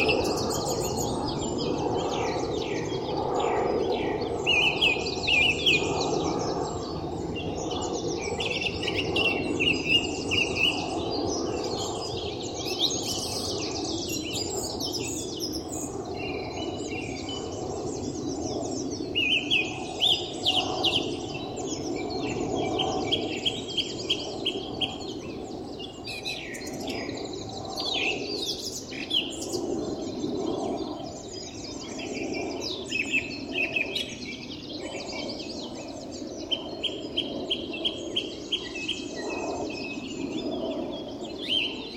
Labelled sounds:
Song Thrush (Turdus philomelos)
- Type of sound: song